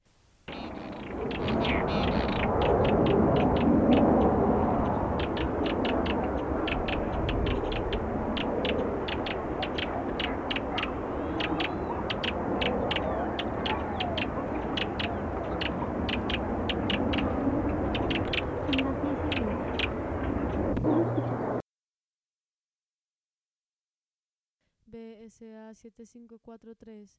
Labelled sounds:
Apolinar's Wren (Cistothorus apolinari)
- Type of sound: call, song
- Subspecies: apolinari
- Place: Humedal de Tibanica, Bosa, Bogotá D.C., Colombia
- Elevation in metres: 2546
- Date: 2000-06-01